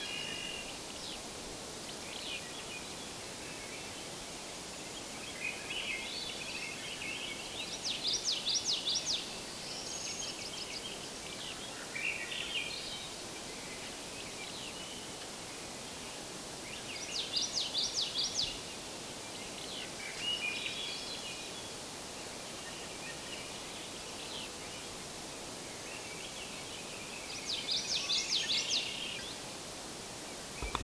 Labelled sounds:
Common Yellowthroat (Geothlypis trichas)
- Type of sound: song